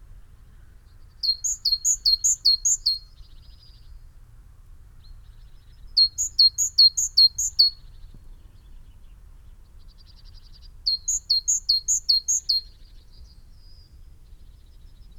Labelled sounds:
Great Tit (Parus major)
- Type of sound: song